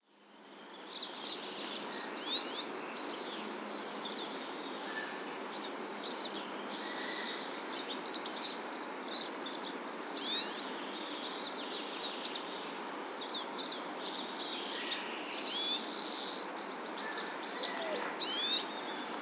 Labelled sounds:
Pine Siskin (Spinus pinus)
- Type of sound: call, song
- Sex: male
- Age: adult
- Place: Morro Coast Audubon Society Sweet Springs Nature Preserve (near Baywood-Los Osos), San Luis Obispo County, California, United States
- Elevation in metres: 0
- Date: 2022-04-09 11:31
- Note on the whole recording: Audubon's Warbler song at 1:57.25 .(Sennheiser ME62 omni mic, 24 inch Roché parabola, Marantz PMD 661)